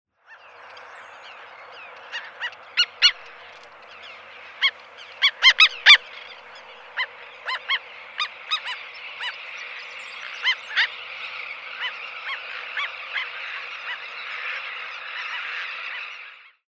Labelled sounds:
Elegant Tern (Thalasseus elegans)
- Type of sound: flight call
- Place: Bolsa Chica Ecological Preserve, Huntington Beach, Orange County, California, United States
- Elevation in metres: 0
- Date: 2015-04-07 08:00
- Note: five Elegant Terns flying to colony from ocean